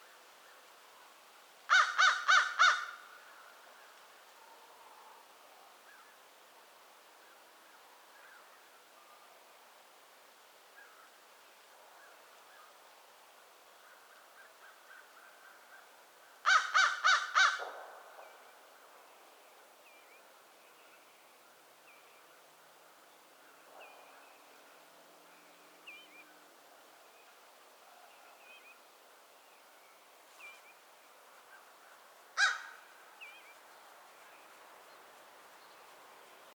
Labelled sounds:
American Crow (Corvus brachyrhynchos)
- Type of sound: call